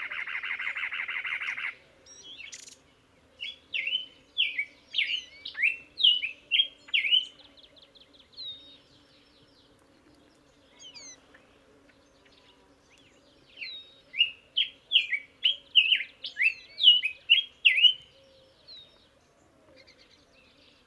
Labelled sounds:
Hepatic Tanager (Piranga hepatica)
- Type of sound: song